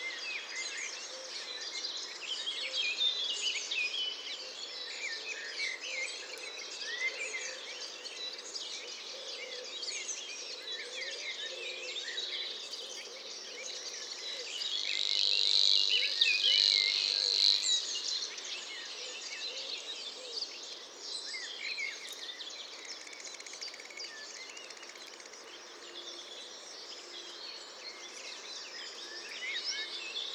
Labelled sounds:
Savi's Warbler (Locustella luscinioides)